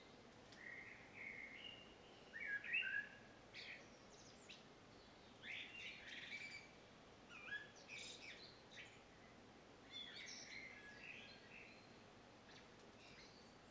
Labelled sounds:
Common Blackbird (Turdus merula)
- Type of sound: song, subsong
- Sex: male
- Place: Arnhem, Arnhem, Gelderland, Netherlands
- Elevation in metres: 10
- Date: 2015-06-06 05:00